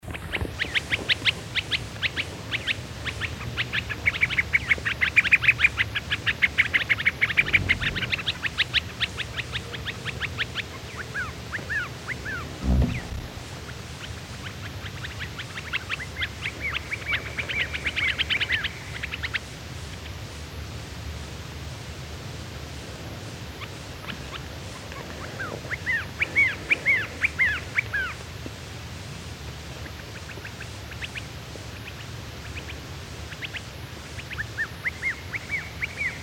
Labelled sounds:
Jameson's Snipe (Gallinago jamesoni)
- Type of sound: call, song
- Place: Pichincha: Loma Yanayacu Polylepis forest, Volcán Pichincha, Ecuador
- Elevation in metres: 3700
- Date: 1996-12-27